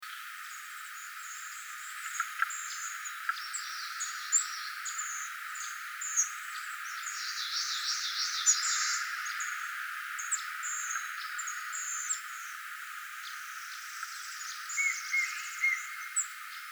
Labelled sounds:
Crested Tit-warbler (Leptopoecile elegans)
- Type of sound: call
- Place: Ganggongling Pass, Jiuzhaigou-Songpan highway, Sichuan, China
- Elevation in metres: 3000
- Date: 2012-05-28 10:30